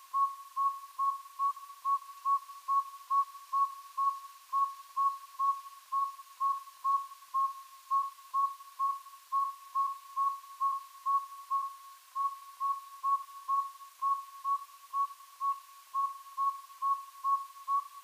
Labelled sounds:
Northern Saw-whet Owl (Aegolius acadicus)